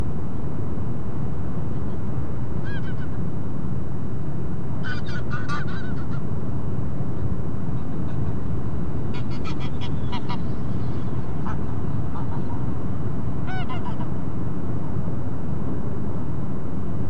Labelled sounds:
Greylag Goose (Anser anser)
- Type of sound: nocturnal flight call
- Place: Tory Island, County Donegal, County Donegal, Ireland
- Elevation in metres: 10
- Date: 2021-10-27 02:00